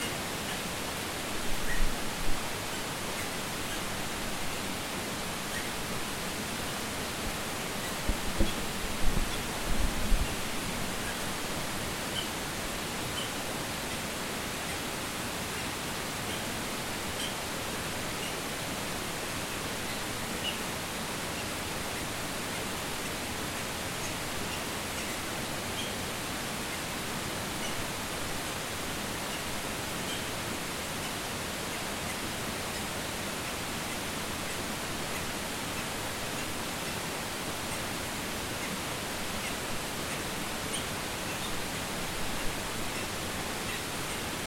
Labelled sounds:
Red-bellied Grackle (Hypopyrrhus pyrohypogaster)
- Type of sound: call